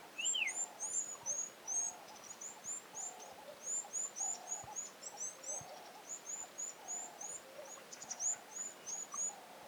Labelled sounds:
Blue Waxbill (Uraeginthus angolensis)
- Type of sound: call
- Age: juvenile
- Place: JB Marks Local Municipality, Southern DC, North West, South Africa
- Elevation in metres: 1400
- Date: 2019-06-14 06:00
- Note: I knew this was going to happen. I tried to record an unknown bird (the first little cheep on the clip). I got no reaction to the playback. But now I can see on the spectrogram there is the Cape Turtle Dove call which I can hear, but there is a bird with a high call I cannot hear at all! Can anybody help with an ID? ID decided - Blue Waxbill. The very high call. Adults and juveniles